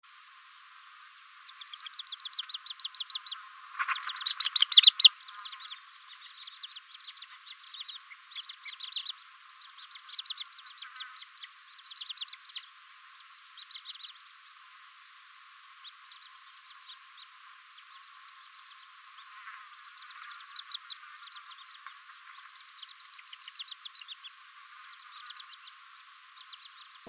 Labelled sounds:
Wood Sandpiper (Tringa glareola)
- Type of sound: call, flight call
- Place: Novocheboksarsk, gorod Novocheboksarsk, Chuvash Republic, Russian Federation
- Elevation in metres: 60
- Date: 2016-07-31 09:00